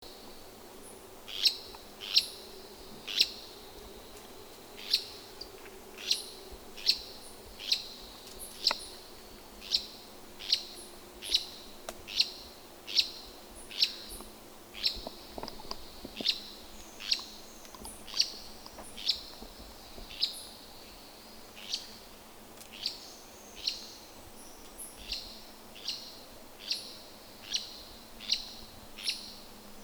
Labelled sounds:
Dusky-tailed Antbird (Drymophila malura)
- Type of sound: call
- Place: Monte Alegre, Telêmaco Borba, Paraná, Brazil
- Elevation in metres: 850
- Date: 2013-07-11 06:30
- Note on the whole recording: FCF0892 - Fonoteca Casa da Floresta